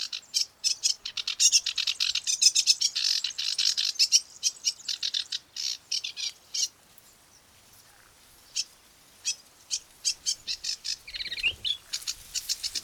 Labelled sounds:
Sedge Warbler (Acrocephalus schoenobaenus)
- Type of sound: song